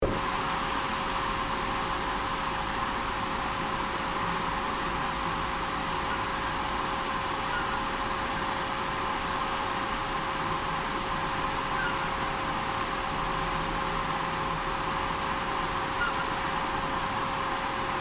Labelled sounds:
Greater White-fronted Goose (Anser albifrons)
- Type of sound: nocturnal flight call
- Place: Solberga, Sweden
- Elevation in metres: 40
- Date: 2020-10-05 23:27